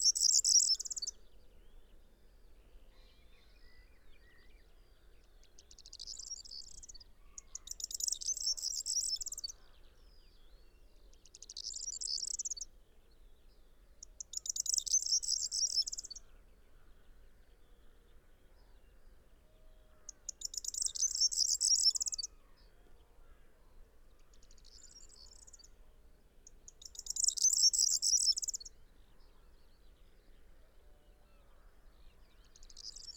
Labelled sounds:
Corn Bunting (Emberiza calandra)
- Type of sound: song